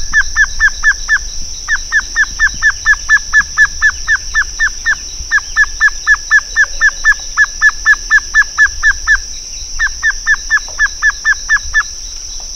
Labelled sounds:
Madagascar Flufftail (Sarothrura insularis)
- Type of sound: song